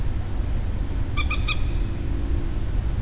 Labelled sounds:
Common Moorhen (Gallinula chloropus)
- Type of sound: nocturnal flight call
- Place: Cimetière du Père Lachaise, France
- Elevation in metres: 90
- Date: 2023-09-22 02:32